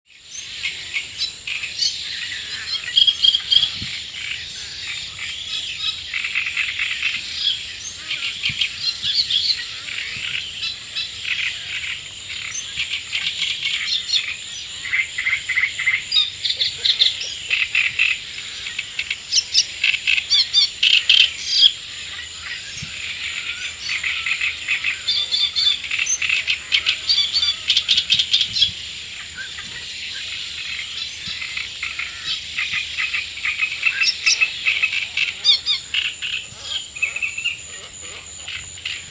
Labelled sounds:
Great Reed Warbler (Acrocephalus arundinaceus)
- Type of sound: song
- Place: Illa de Mar, Delta de l'Ebre, Catalunya, Spain
- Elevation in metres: 0
- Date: 2022-06-16 20:00